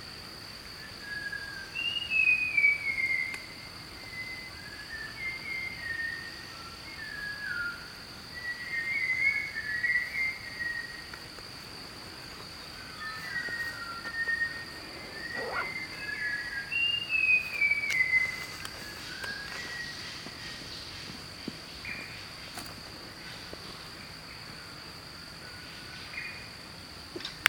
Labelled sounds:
Malabar Whistling Thrush (Myophonus horsfieldii)
- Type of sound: song